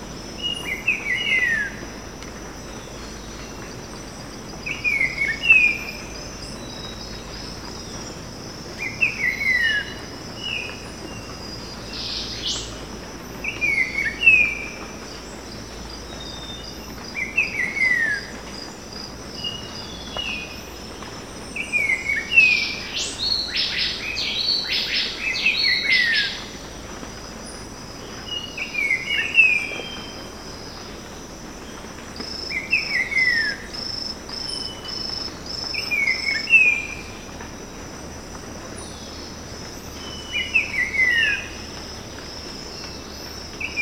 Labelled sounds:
Slate-colored Grosbeak (Saltator grossus)
- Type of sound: song